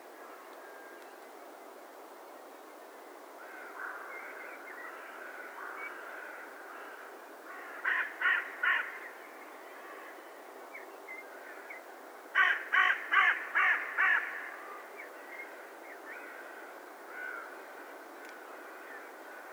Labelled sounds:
Carrion Crow (Corvus corone)
- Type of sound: call